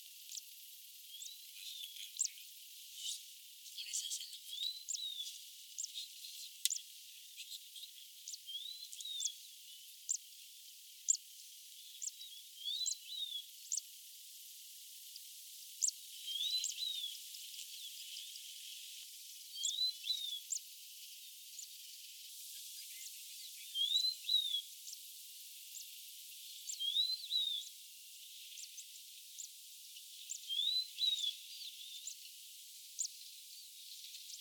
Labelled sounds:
Zitting Cisticola (Cisticola juncidis)
- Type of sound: call
- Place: Bariadi, Shinyanga Region, Tanzania
- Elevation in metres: 1600
- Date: 2018-06-11 09:00
- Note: I think to Zitting Cisticola (Cisticola juncidis). Thank you for your opinions. Bernard Confirmation by James Bradley